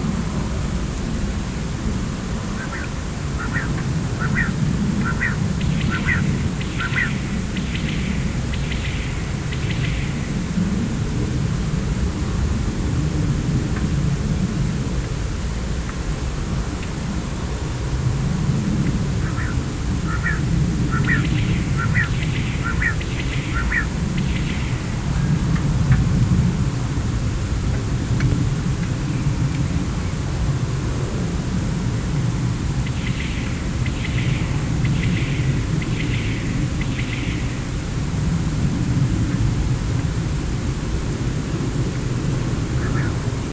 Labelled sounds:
Common Quail (Coturnix coturnix)
- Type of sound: song